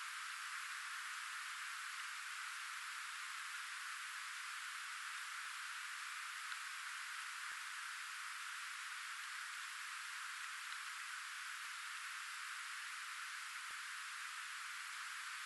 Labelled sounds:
Tawny Owl (Strix aluco)
- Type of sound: call